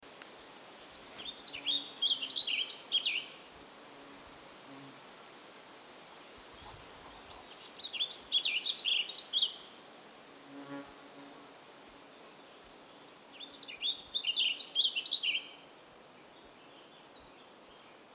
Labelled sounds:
Warbling Vireo (Vireo gilvus)
- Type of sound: song
- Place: Canoe Reach, Kinbasket Lake, British Columbia, Canada
- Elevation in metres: 750
- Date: 2015-06-08 08:15